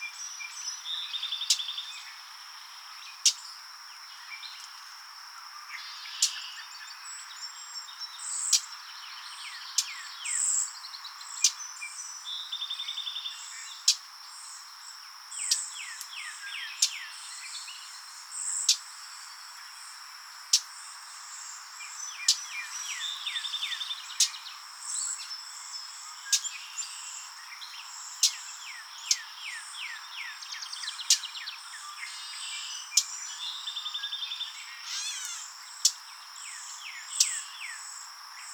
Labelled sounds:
Common Yellowthroat (Geothlypis trichas)
- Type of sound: call